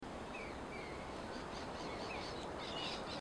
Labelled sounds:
Sooty Oystercatcher (Haematopus fuliginosus)
- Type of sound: call
- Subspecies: fuliginosus
- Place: Fingal Head, New South Wales, Australia
- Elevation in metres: 0
- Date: 2014-07-05 08:00
- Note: Two birds calling after taking off from next to a break-wall